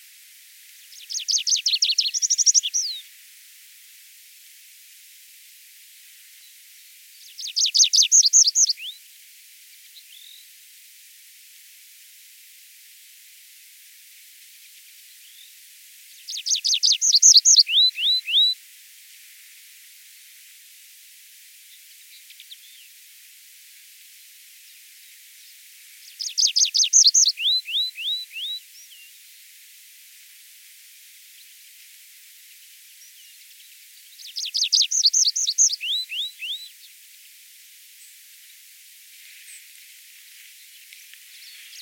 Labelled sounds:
Tree Pipit (Anthus trivialis)
- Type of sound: song
- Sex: male
- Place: Ger, Pyrénées-Atlantiques, Aquitaine, France
- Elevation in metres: 420
- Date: 2015-04-18 11:00